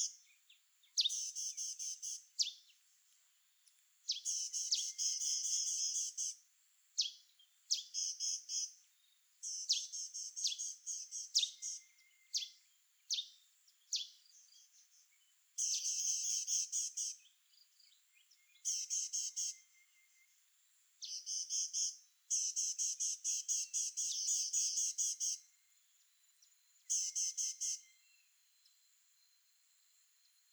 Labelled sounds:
Rufescent Prinia (Prinia rufescens)